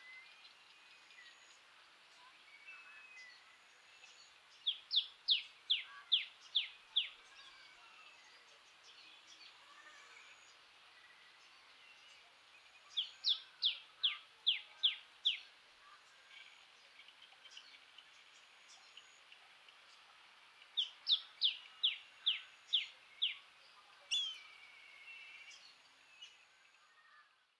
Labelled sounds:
Splendid Sunbird (Cinnyris coccinigastrus)
- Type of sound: song